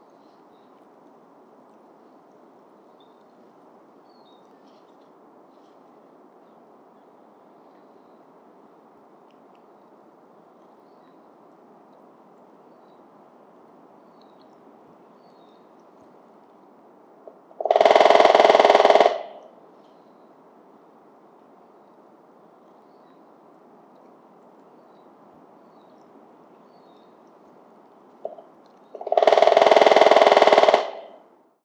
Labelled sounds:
Grey-headed Woodpecker (Picus canus)
- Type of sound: drumming